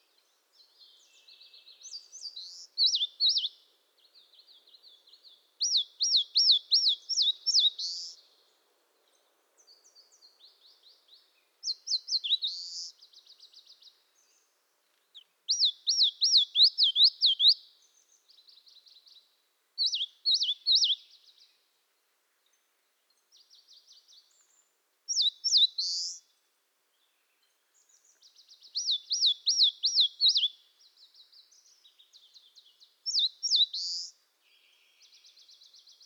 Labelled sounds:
Eastern Crowned Warbler (Phylloscopus coronatus)
- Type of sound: song